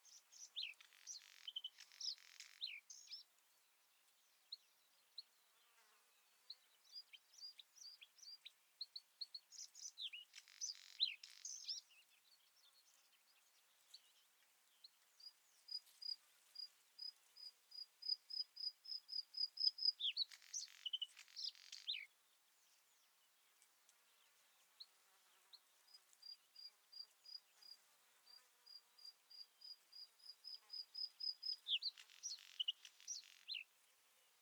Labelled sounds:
Bluethroat (Luscinia svecica)
- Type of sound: song